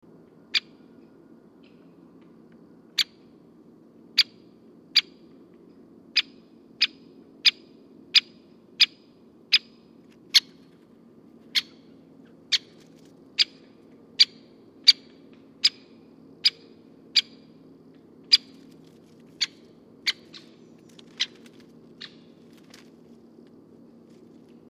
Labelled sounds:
Great Spotted Woodpecker (Dendrocopos major)
- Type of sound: call
- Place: Viernheimer Heide, Germany
- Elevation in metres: 98
- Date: 2010-07-16 20:45